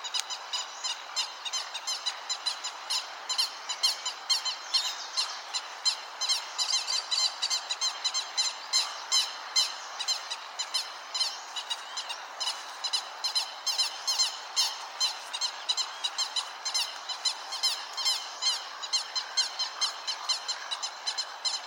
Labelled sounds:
Southern Lapwing (Vanellus chilensis)
- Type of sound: song